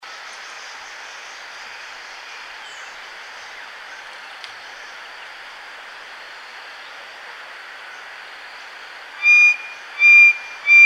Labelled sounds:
Blue Bird-of-paradise (Paradisaea rudolphi)
- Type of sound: song
- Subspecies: margaritae
- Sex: male
- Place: near Kumul Lodge, Enga province, Papua New Guinea
- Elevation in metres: 2400
- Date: 2007-07-04 07:17
- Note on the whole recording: Ssp inferred from location only. Background species unknown to me